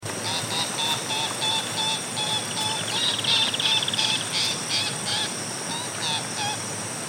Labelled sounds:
Wattled Jacana (Jacana jacana)
- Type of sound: call
- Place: Reserva Ecológica de Guapi Açu (REGUA), RJ, Brazil
- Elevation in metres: 30
- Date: 2014-09-03 15:33
- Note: Brief sample of whiny calls from bird in the main wetlands. Signal amplified several dB